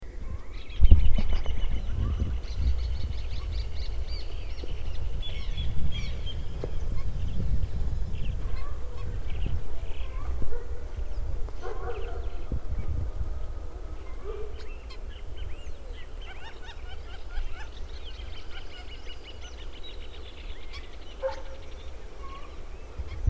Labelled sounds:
Wattled Jacana (Jacana jacana)
- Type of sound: call
- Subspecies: jacana
- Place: Forestal Belga (Cruce Caballero), San Pedro, Misiones, Argentina
- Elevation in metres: 420
- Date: 2019-10-14 09:00
- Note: BLL524-09 "AVES ARGENTINAS/AOP Inventario Fauna"